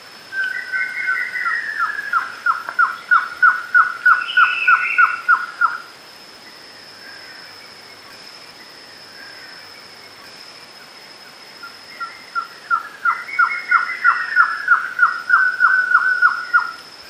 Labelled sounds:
Surucua Trogon (Trogon surrucura)
- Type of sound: song
- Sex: male
- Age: adult
- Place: Taquaral de Goiás, Taquaral de Goiás, Goiás, Brazil
- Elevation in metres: 750
- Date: 2022-02-05 8:45